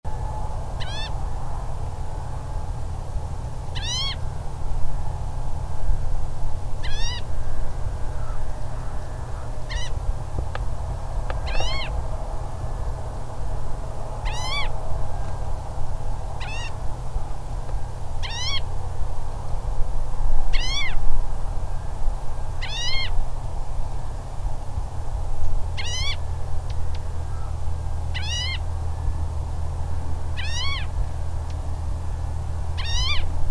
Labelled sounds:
Green-tailed Towhee (Pipilo chlorurus)
- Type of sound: call
- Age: adult
- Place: Amado, Pima County, Arizona, United States
- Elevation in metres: 900
- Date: 2020-01-04 11:30
- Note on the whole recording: I got to within 10 meters of the bird which had been foraging on the ground in the brushy weedy grassland near mesquite studded floodplain. Bird got alert for some reason and gave it's call repeatedly